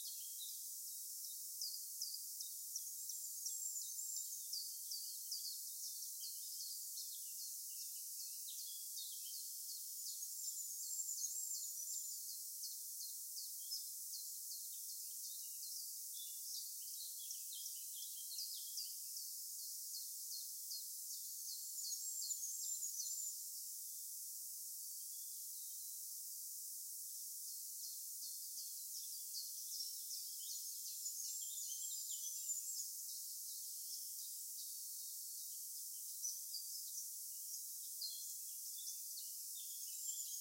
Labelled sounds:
Goldcrest (Regulus regulus)
- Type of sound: song